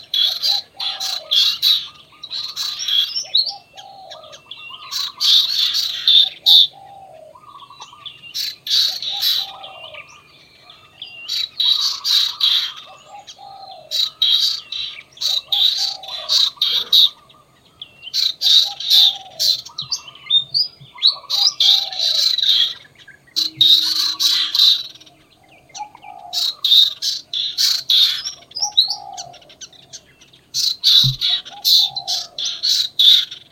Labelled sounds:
Pin-striped Tit-Babbler (Mixornis gularis)
- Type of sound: call